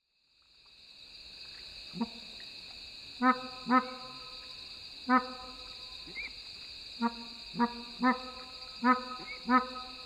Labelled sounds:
Magpie Goose (Anseranas semipalmata)
- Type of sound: call
- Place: Artemis Station, Queensland, Australia
- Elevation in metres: 110
- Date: 2018-08-27 23:00